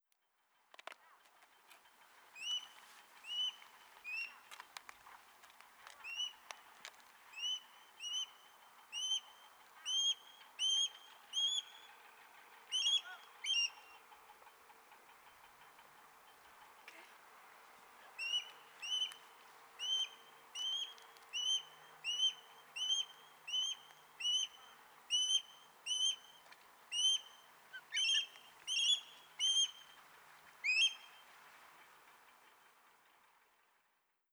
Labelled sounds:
Western Osprey (Pandion haliaetus)
- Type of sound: alarm call, flight call
- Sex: female
- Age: adult
- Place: Sharma, Duba, Tabuk Province, Saudi Arabia
- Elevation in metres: 0
- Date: 2023-03-23 08:30
- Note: Location given is not the exact location where the recording was made, but the general area is correct. Calls from female; nest with one chick nearby on top of low cliff on east side of island. High pass filter (1000Hz, 12db) applied to reduce some distracting background noise